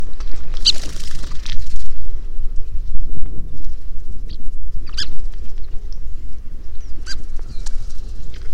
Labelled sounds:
Buff-breasted Sandpiper (Calidris subruficollis)
- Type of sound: alarm call
- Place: Tacumshin Lake (East End), County Wexford, Ireland
- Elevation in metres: 0
- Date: 2022-09-10 08:00